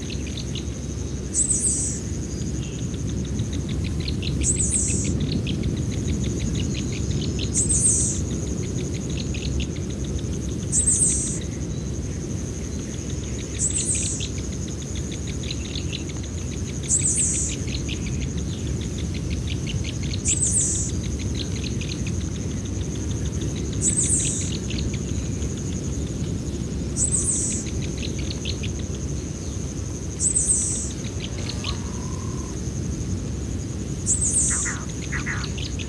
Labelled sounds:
Crimson-breasted Finch (Rhodospingus cruentus)
- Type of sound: song